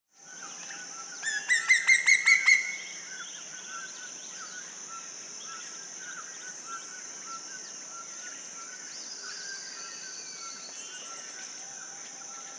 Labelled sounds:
Ringed Woodpecker (Celeus torquatus)
- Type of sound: song
- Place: ZF2 km 34, 80km north of Manaus, Brazil
- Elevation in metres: 110
- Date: 2014-07-21 07:30